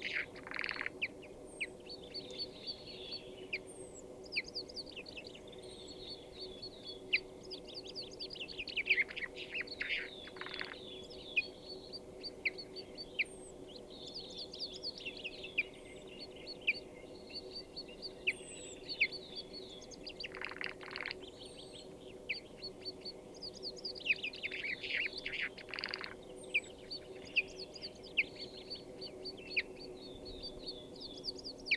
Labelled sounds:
Common Chaffinch (Fringilla coelebs)
- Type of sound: song